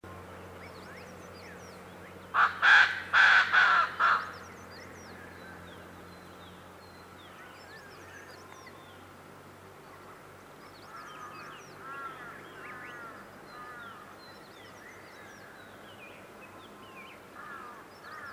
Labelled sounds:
Koklass Pheasant (Pucrasia macrolopha)
- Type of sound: call
- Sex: male
- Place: Shimla, Himachal Pradesh, India
- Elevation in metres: 2500
- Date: 2015-04-30 08:00